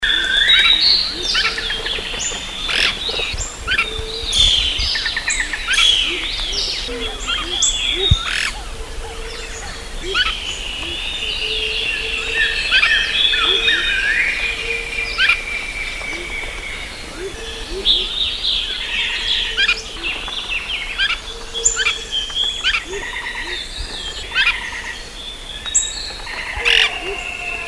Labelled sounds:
Sooty-crowned Flycatcher (Myiarchus phaeocephalus)
- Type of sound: call
- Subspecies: phaeocephalus
- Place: Jorupe reserve, east of Macará, Loja, Ecuador
- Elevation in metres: 600
- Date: 2003-01-26 08:00
- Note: Two different calls, first a